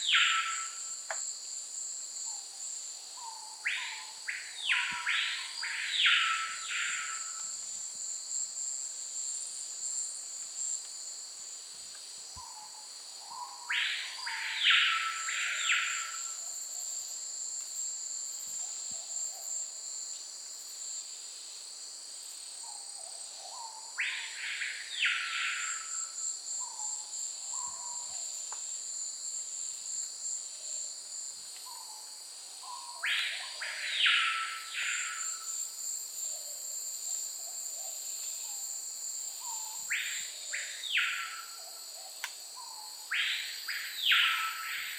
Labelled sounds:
Screaming Piha (Lipaugus vociferans)
- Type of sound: song